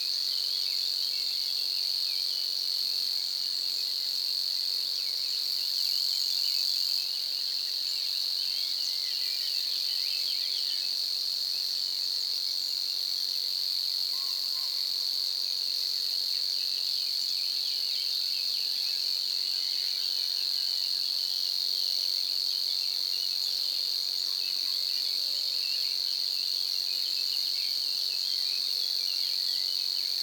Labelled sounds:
Savi's Warbler (Locustella luscinioides)